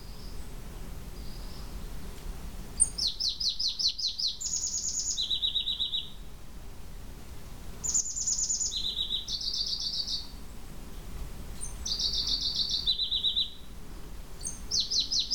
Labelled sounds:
Pallas's Leaf Warbler (Phylloscopus proregulus)
- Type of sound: song